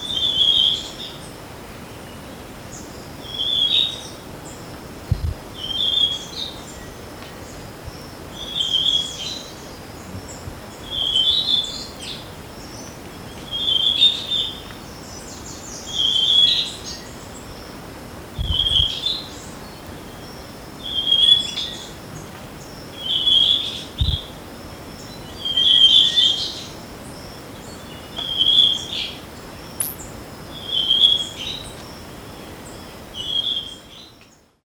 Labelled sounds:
Glossy-black Thrush (Turdus serranus)
- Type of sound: song